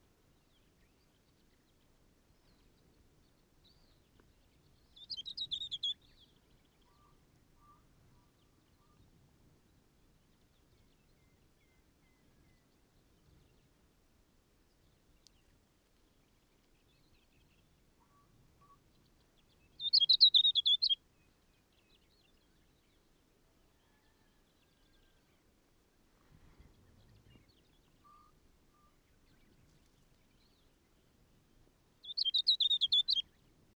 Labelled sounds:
Asian Desert Warbler (Curruca nana)